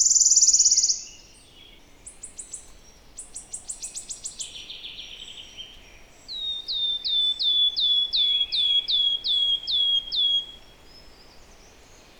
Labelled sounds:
Wood Warbler (Phylloscopus sibilatrix)
- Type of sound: song